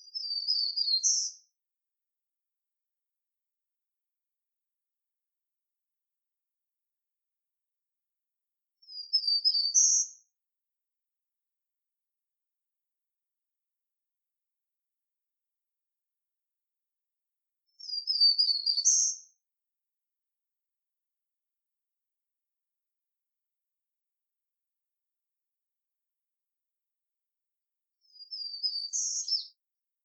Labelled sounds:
Townsend's Warbler (Setophaga townsendi)
- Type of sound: song